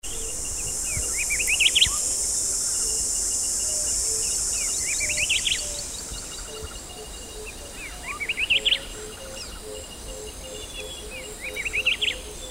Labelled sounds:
Whistling Cisticola (Cisticola lateralis)
- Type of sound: song
- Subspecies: lateralis
- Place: Antwikwaa, Kakum National Park, Ghana
- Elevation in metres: 100
- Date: 2010-03-03
- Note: Singing from a snag in open, agricultural area near secondary forest